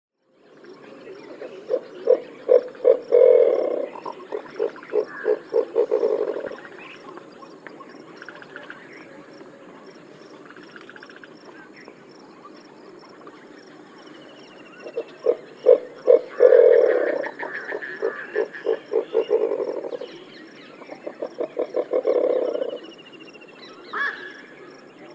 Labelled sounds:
Dusky Eagle-Owl (Bubo coromandus)
- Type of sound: song
- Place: Keoladeo National Park, Bharatpur, Rajasthan, India
- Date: 2019-04-06 18:00
- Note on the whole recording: Song of a pair